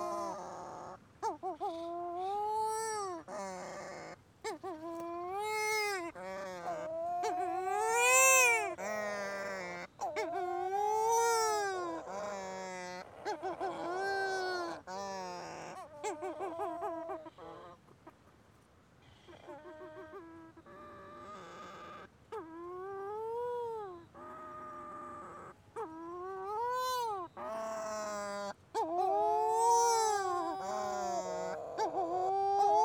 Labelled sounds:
Wedge-tailed Shearwater (Ardenna pacifica)
- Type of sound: call